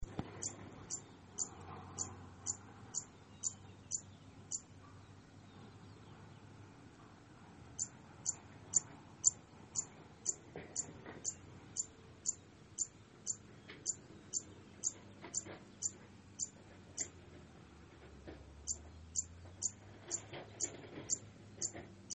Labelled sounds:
Sparkling Violetear (Colibri coruscans)
- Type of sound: call
- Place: Andes (near Soacha), Soacha, Cundinamarca, Colombia
- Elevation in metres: 2725
- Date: 2019-09-27 9:00